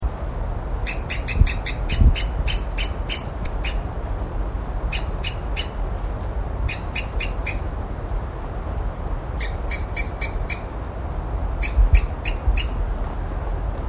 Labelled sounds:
Scale-crested Pygmy Tyrant (Lophotriccus pileatus)
- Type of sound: song
- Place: Mindo area, Ecuador
- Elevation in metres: 1800
- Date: 1999-10-05 10:00